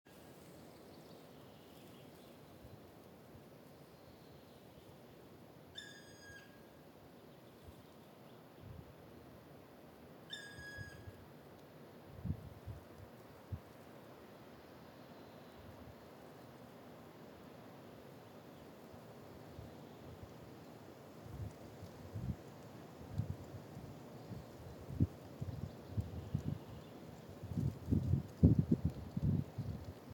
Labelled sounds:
Black Woodpecker (Dryocopus martius)
- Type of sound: call
- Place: Sila National Park, Province of Cosenza, Calabria, Italy
- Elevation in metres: 1600
- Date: 2023-03-16 14:09